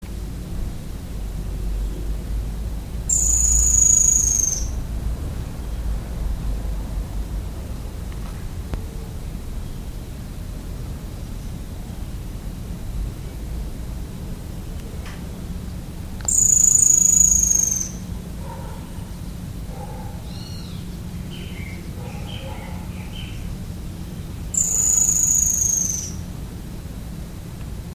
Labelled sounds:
White-barred Piculet (Picumnus cirratus)
- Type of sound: song
- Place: Morada da Ganja, Barra Mansa, Rio de janeiro, Brazil
- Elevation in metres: 438
- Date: 2010-06-25 08:27